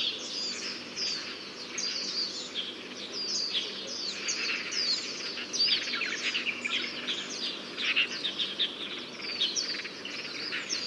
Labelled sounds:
Light-vented Bulbul (Pycnonotus sinensis)